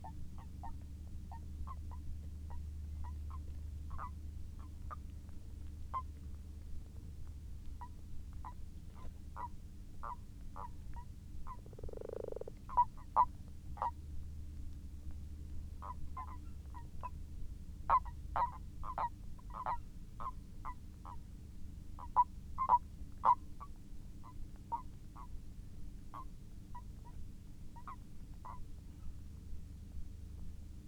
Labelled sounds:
Common Toad (Bufo bufo)
- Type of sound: advertisement call